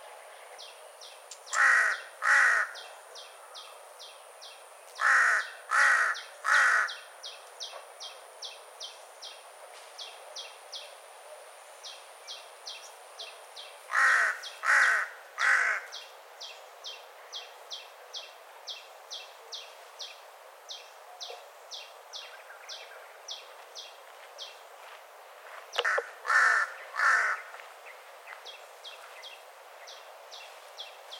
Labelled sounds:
Large-billed Crow (Corvus macrorhynchos)
- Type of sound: call